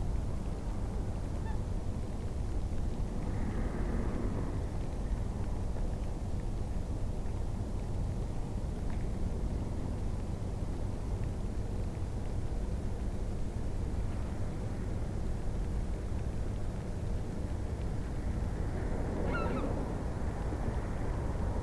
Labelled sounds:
Greater White-fronted Goose (Anser albifrons)
- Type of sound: nocturnal flight call